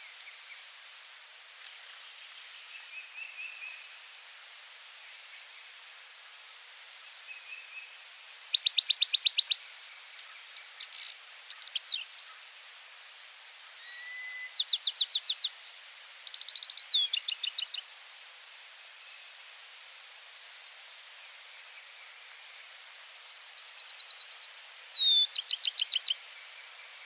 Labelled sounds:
Bachman's Sparrow (Peucaea aestivalis)
- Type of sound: song